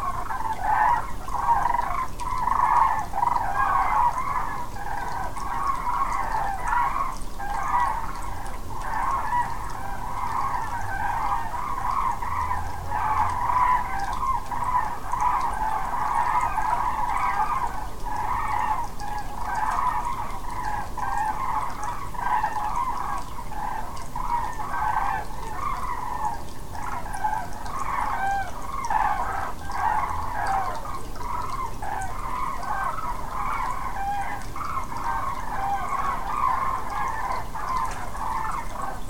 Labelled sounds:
Common Crane (Grus grus)